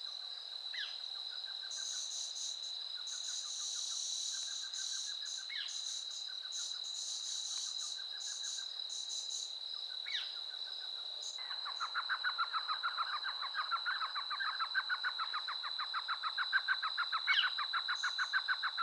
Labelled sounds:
Elf Owl (Micrathene whitneyi)